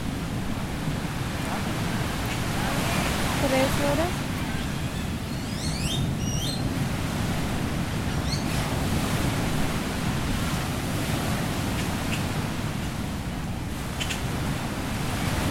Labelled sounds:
Great-tailed Grackle (Quiscalus mexicanus)
- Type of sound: song